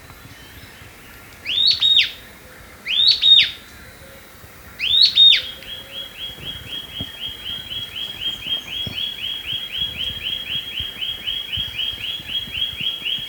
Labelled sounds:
Dot-backed Antbird (Hylophylax punctulatus)
- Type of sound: song
- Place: Fazenda São José access road, MT, Brazil
- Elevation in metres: 260
- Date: 2022-07-25 07:15